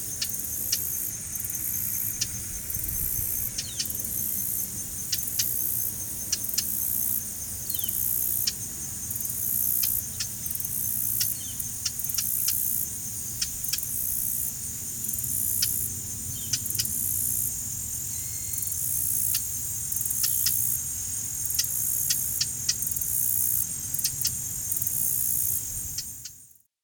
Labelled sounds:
Marsh Wren (Cistothorus palustris)
- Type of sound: call